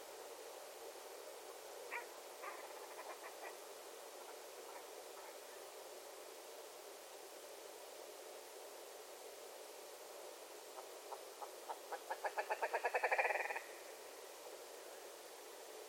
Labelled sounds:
Willow Ptarmigan (Lagopus lagopus)